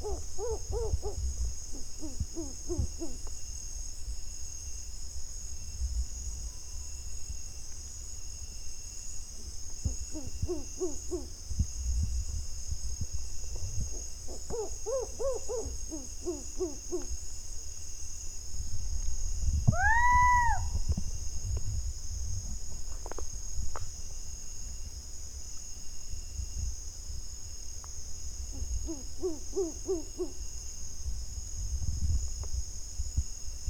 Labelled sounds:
Mottled Owl (Strix virgata)
- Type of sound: song